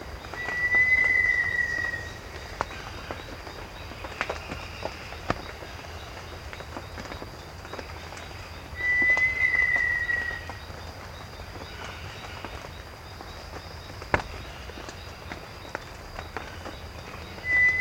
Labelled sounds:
Little Tinamou (Crypturellus soui)
- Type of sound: song